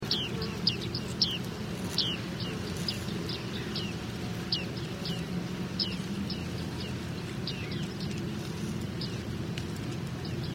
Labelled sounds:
Bearded Reedling (Panurus biarmicus)
- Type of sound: flight call
- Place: Embassament d'Utxesa-Secà, Segrià, Catalunya, Spain
- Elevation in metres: 150
- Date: 2017-02-25 13:22